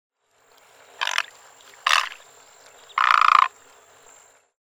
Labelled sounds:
Great Egret (Ardea alba)
- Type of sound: call
- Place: Viera Wetlands, Florida, United States
- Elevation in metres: 10
- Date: 2013-11-18 10:30
- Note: A large collection of wading birds gathered at what remains of the temporarily drained sewage pond to feed on the concentrated fish. Great Egrets were by far the noisiest in the crowded feeding flock